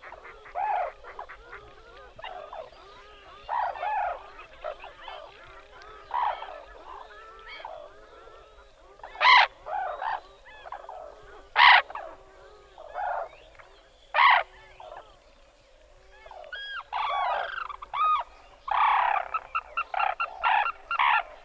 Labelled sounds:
Sarus Crane (Antigone antigone)
- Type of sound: call